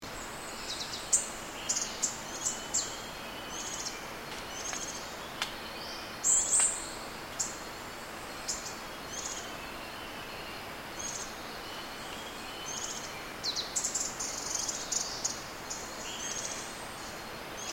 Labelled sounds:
Bicolored Flowerpecker (Dicaeum bicolor)
- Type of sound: call
- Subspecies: viridissimum
- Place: Negros; Mt. Canlaon, Philippines
- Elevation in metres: 750
- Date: 2010-04-30
- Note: Previously published on AVoCet as AV10674. Certainty: 100%. ID determined by: not specifically indicated; recordist normally sees birds recorded and indicates if any question; matches AV cuts. GPS: estimate from Google Earth